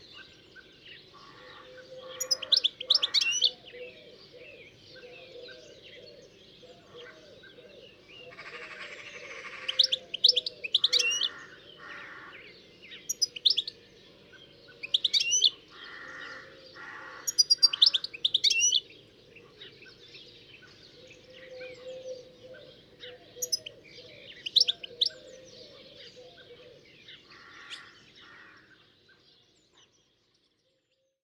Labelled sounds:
European Goldfinch (Carduelis carduelis)
- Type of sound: call